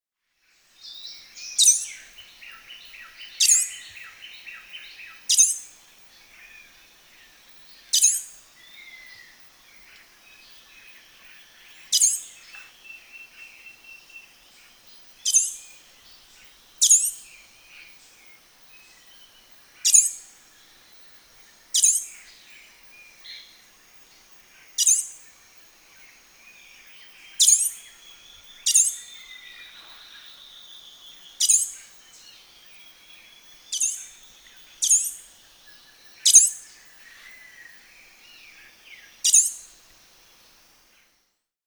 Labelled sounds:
Swallow Tanager (Tersina viridis)
- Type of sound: call
- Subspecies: viridis
- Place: Cristalino Jungle Lodge, MT, Brazil
- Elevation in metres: 200
- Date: 2011-09-03 7:30